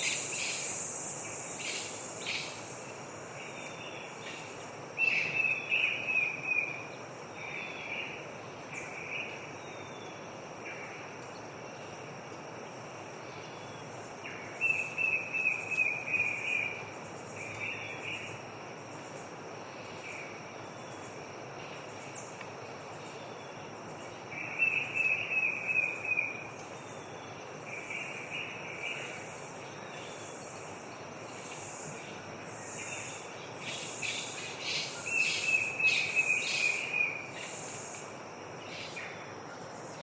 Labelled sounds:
White-shouldered Fire-eye (Pyriglena leucoptera)
- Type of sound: song